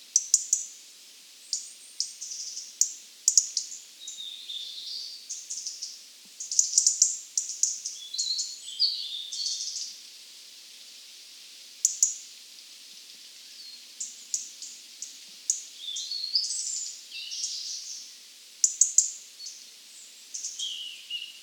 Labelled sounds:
European Robin (Erithacus rubecula)